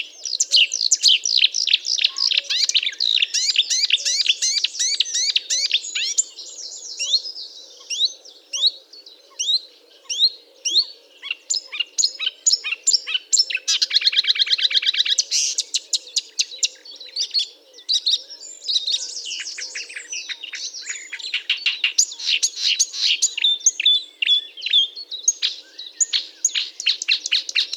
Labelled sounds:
Marsh Warbler (Acrocephalus palustris)
- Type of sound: song